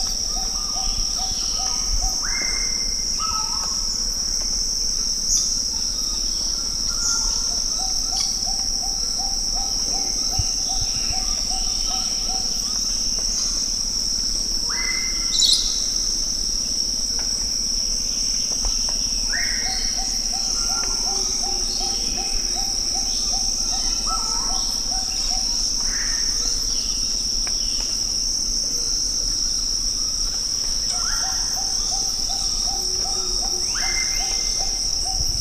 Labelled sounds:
Amboyna Cuckoo-Dove (Macropygia amboinensis)
- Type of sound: song